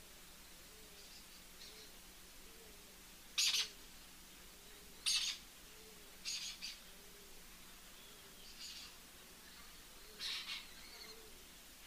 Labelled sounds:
Lesser Kestrel (Falco naumanni)